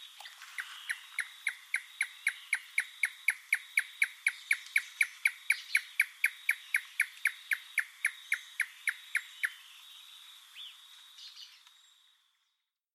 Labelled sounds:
Maranon Crescentchest (Melanopareia maranonica)
- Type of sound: song
- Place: Chinchipe, Zamora-Chinchipe, Ecuador
- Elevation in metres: 1100
- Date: 2015-01-09 08:00
- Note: same bird as XC209774